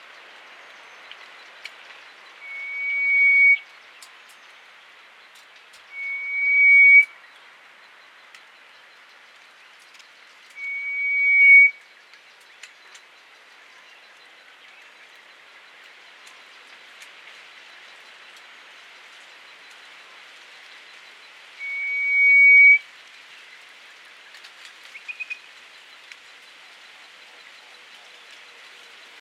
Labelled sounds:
Rubeho Warbler (Scepomycter rubehoensis)
- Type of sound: song